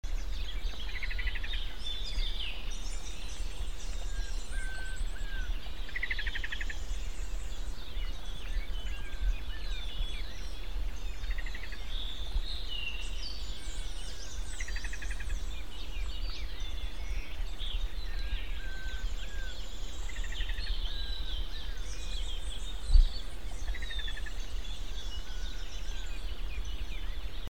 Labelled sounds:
Henna-hooded Foliage-gleaner (Clibanornis erythrocephalus)
- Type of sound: song
- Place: Quebrada Shambo, Zona Reservada Laquipampa, Ferrenafe, Lambayeque, Peru
- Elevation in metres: 1400
- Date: 2006-02-16